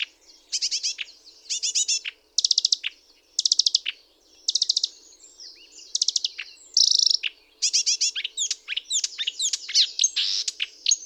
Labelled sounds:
Marsh Warbler (Acrocephalus palustris)
- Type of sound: song